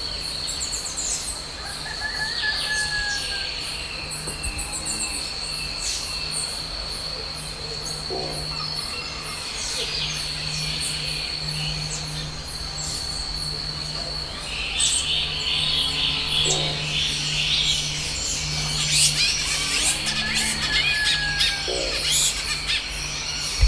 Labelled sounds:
Eared Dove (Zenaida auriculata)
- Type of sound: call